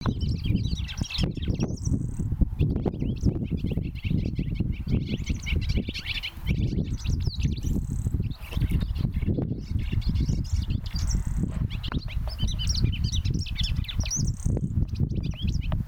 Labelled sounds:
White-throated Swallow (Hirundo albigularis)
- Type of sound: call
- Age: adult
- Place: Dam on Church str intersection, Kringpad rd, Bloemfontein, Free State, South Africa
- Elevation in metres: 1400
- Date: 2021-09-05 08:30
- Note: call from perch at nest site at culvert